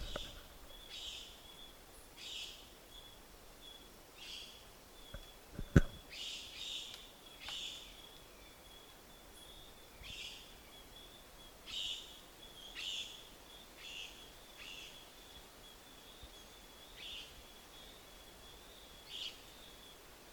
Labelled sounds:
White-crowned Parrot (Pionus senilis)
- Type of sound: call
- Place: TCU Research Station, Costa Rica
- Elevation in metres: 800
- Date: 2011-03-19 06:30